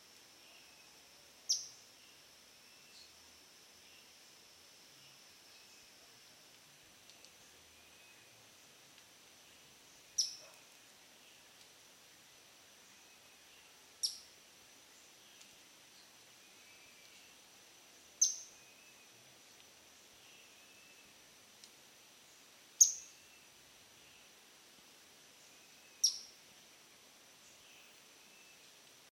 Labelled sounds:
Yellow-olive Flatbill (Tolmomyias sulphurescens)
- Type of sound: call